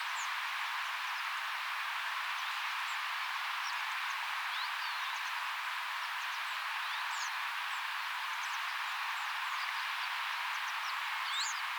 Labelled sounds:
Citrine Wagtail (Motacilla citreola)
- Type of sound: call
- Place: Baikal Ringing Station, Tankhoy, Irkutsk, Russian Federation
- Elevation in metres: 440
- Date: 2018-05-23 06:24